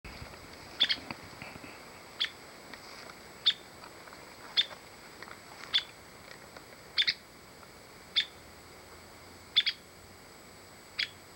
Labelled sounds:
White-spotted Woodpecker (Veniliornis spilogaster)
- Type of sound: call
- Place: Cerrito Alegre - Pelotas, Rio Grande do Sul, Brazil
- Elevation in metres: 100
- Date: 2007-08-11 13:15